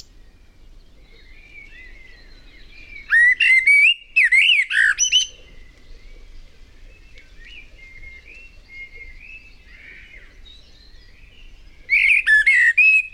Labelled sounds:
Common Blackbird (Turdus merula)
- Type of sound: song